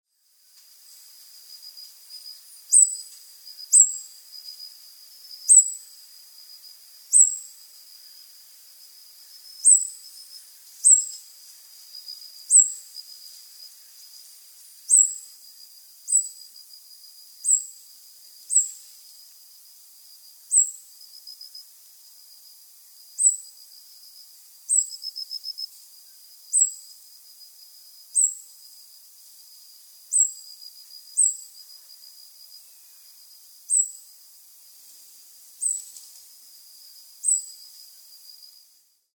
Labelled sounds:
White-throated Daggerbill (Schistes albogularis)
- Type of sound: call
- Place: Reserva Las Tangaras, Mindo, Pichincha, Ecuador
- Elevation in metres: 1400
- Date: 2013-12-14 12:12
- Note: Habitat: riparian, secondary forest, primary forest